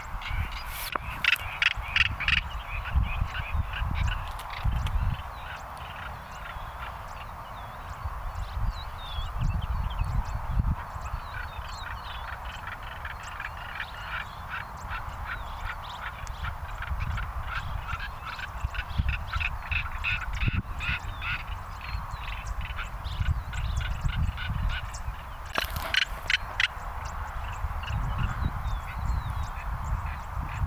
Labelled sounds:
Rufous-naped Lark (Mirafra africana)
- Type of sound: call